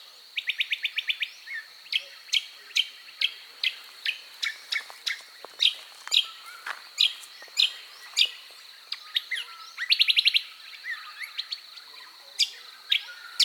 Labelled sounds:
Indonesian Honeyeater (Lichmera limbata)
- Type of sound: song
- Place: Lewa, Sumba, Indonesia
- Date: 2019-08-08 04:49
- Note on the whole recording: Possibly same individual from my recording one day apart